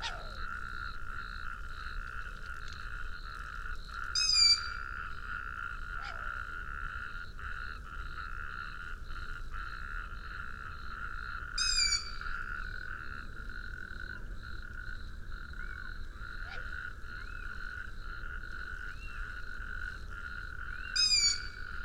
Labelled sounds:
Long-eared Owl (Asio otus)